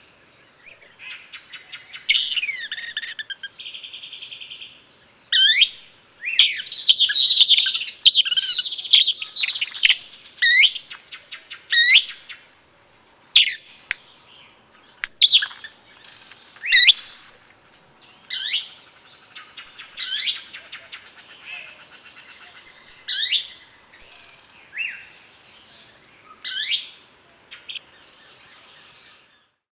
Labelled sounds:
Thick-billed Kingbird (Tyrannus crassirostris)
- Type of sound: call